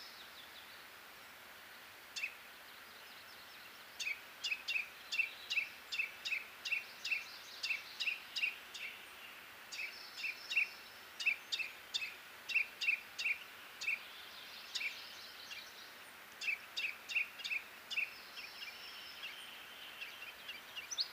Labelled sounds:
Ruby-crowned Kinglet (Corthylio calendula)